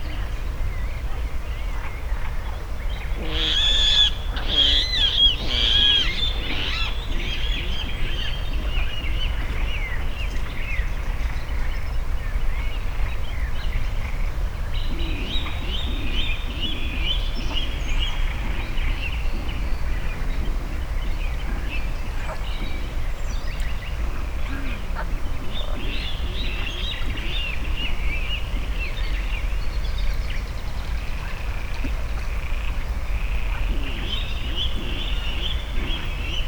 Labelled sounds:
Water Rail (Rallus aquaticus)
- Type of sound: call
- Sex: male
- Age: adult
- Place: Arrondissement de Belley (near Joyeux), Ain, Auvergne-Rhône-Alpes, France
- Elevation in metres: 280
- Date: 2022-06-03 21:30